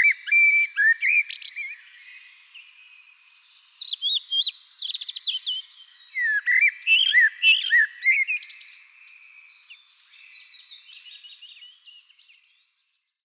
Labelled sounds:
Common Blackbird (Turdus merula)
- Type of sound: song